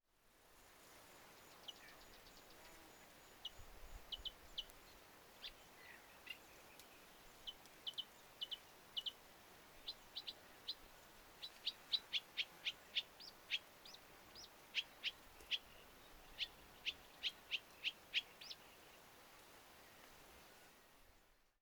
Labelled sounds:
Eurasian Reed Warbler (Acrocephalus scirpaceus)
- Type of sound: song
- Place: Marjal dels Moros (Sagunt), Valencia, Comunidad Valenciana, Spain
- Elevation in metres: 0
- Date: 2020-06-05 11:49
- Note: Ave cantando desde un carrizal, en el margen de una acequia. Sin editar